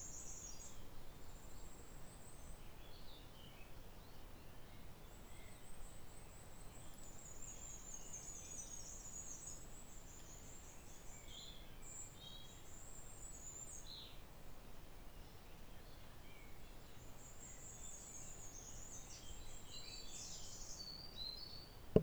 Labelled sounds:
Goldcrest (Regulus regulus)
- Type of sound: song